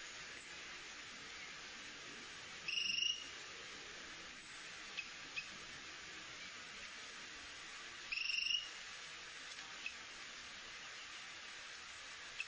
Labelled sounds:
Eared Pygmy Tyrant (Myiornis auricularis)